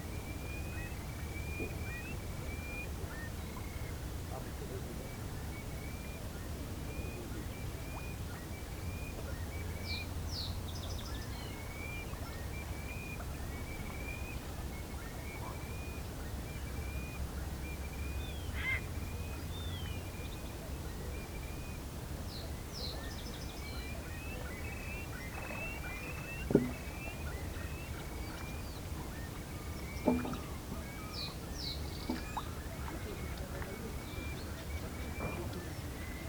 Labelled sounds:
Common Reed Bunting (Emberiza schoeniclus)
- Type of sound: song